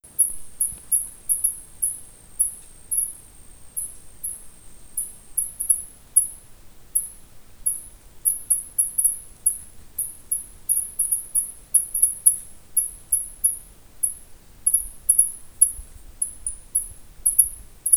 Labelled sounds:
Chestnut-capped Brushfinch (Arremon brunneinucha)
- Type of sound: call
- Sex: female, male
- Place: Opatoro, Opatoro, La Paz Department, Honduras
- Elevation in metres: 1800
- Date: 2023-06-03 11:30